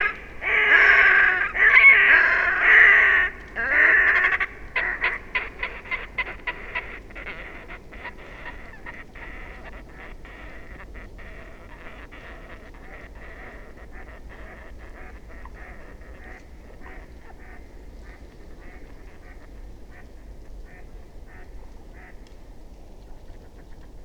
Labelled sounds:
Red-necked Grebe (Podiceps grisegena)
- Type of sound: song
- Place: Trehörningen, Rimbo, Uppland, Sweden
- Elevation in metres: 20
- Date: 2023-04-17 21:46
- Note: SNR 50dB(ISO/ITU) Obs på Artportalen